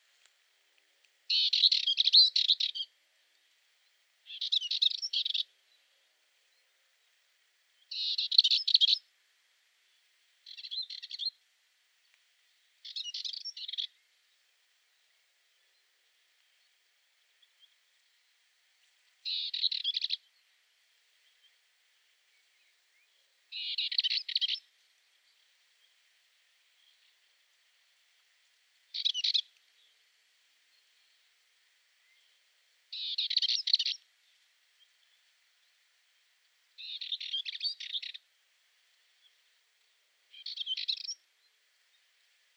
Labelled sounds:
Dartford Warbler (Curruca undata)
- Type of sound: song
- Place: Eyguières, Bouches-du-Rhône, Provence-Alpes-Côte d'Azur, France
- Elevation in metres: 140
- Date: 2018-04-01 09:41
- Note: song of two males; editing: high pass filter at 2.4kHz, slight noise reduction